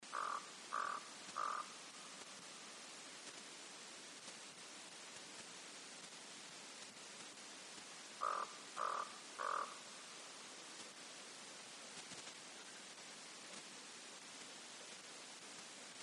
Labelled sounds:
Northern Raven (Corvus corax)
- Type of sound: flight call
- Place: Tanada Lake, Wrangell - St. Elias National Park, Alaska, United States
- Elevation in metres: 902
- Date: 2015-03-26 19:14